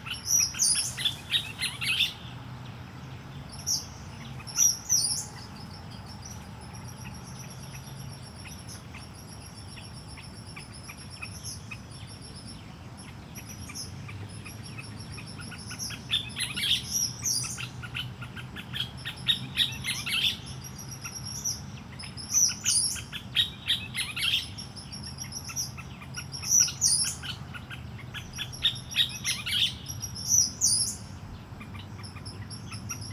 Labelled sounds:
Scissor-tailed Flycatcher (Tyrannus forficatus)